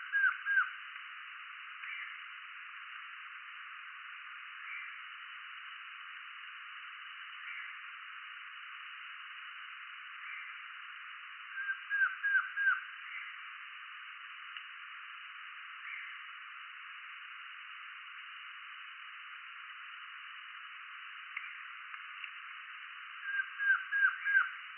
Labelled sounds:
Masked Trogon (Trogon personatus)
- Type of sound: call